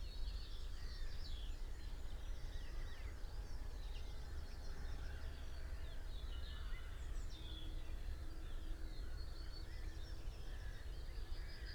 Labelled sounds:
Carrion Crow (Corvus corone)